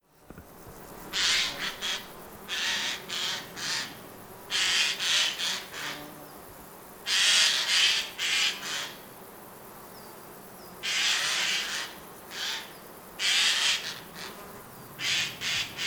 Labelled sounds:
Eurasian Jay (Garrulus glandarius)
- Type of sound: call
- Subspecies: glandarius
- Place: Saint-Julien-en-Beauchêne, Hautes-Alpes, Provence-Alpes-Côte d'Azur, France
- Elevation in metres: 1700
- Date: 2015-07-18 10:30